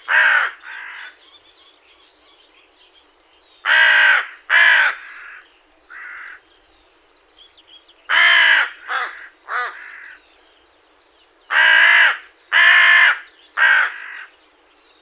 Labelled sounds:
Hooded Crow (Corvus cornix)